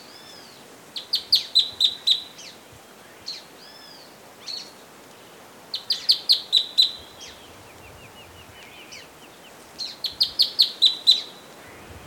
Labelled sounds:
Chaco Earthcreeper (Tarphonomus certhioides)
- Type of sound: call
- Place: Blumental, Teniente Primero Manuel Irala Fernández, Presidente Hayes, Paraguay
- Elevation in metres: 110
- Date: 2014-09-21 08:30